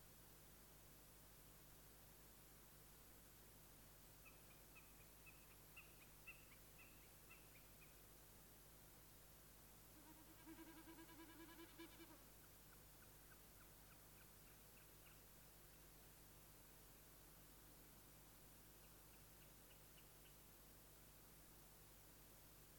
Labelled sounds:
Common Snipe (Gallinago gallinago)